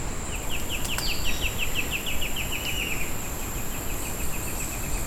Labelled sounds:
Moustached Antwren (Myrmotherula ignota)
- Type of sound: song
- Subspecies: obscura
- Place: Reserva Natural La Isla Escondida, Orito, Putumayo, Colombia
- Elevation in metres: 850
- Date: 2020-01-06 07:00